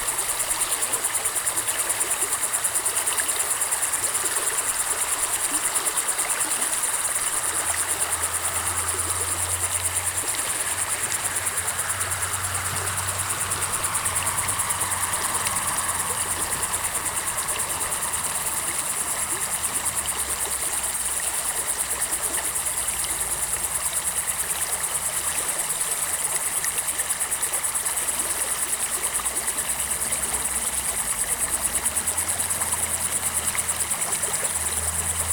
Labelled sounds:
Upland Green Bush-cricket (Tettigonia cantans)
- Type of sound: calling song